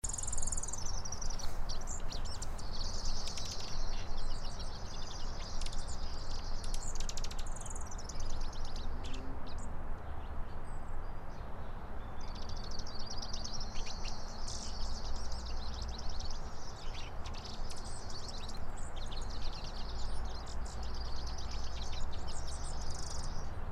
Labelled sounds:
Dark-eyed Junco (Junco hyemalis)
- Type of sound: call, song
- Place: Swan Lake, Victoria, Vancouver Island, BC, Canada
- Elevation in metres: 30
- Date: 2013-02-26 10:29